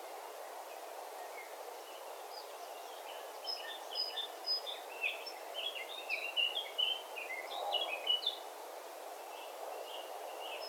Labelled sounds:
Song Thrush (Turdus philomelos)
- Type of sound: song